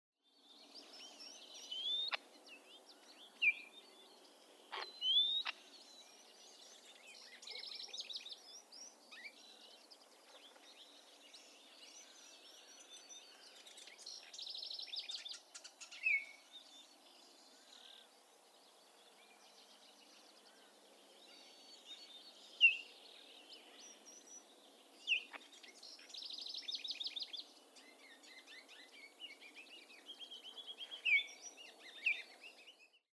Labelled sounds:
White-tailed Kite (Elanus leucurus)
- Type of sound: call
- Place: Hollenbeck Canyon Trail, Jamul, San Diego County, California, United States
- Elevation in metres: 240
- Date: 2012-03-24 08:38